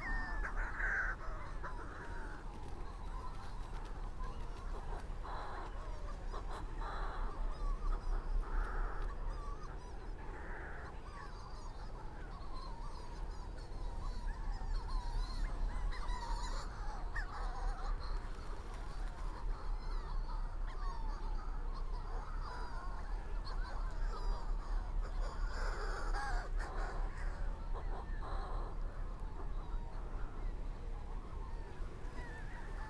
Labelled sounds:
Manx Shearwater (Puffinus puffinus)
- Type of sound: call